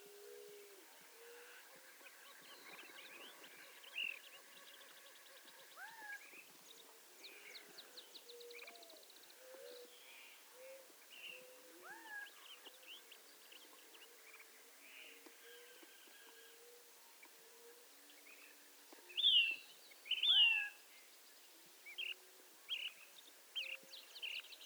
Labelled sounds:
Say's Phoebe (Sayornis saya)
- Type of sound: song